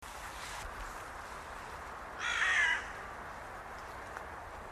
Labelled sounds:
Carrion Crow (Corvus corone)
- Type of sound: call
- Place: Genneper Parken, Eindhoven, Noord-Brabant, Netherlands
- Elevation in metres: 20
- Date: 2018-09-12 16:35